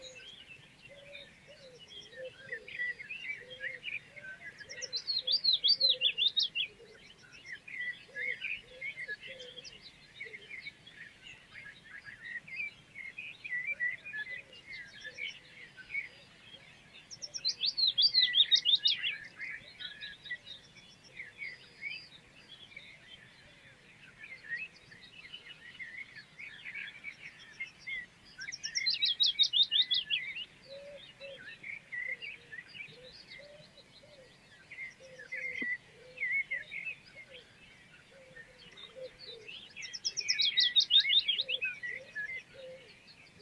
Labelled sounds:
Willow Warbler (Phylloscopus trochilus)
- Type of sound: song